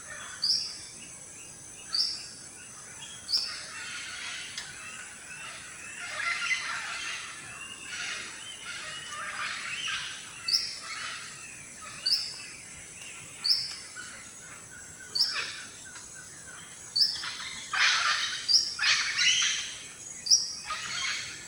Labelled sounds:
Black-capped Pygmy Tyrant (Myiornis atricapillus)
- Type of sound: song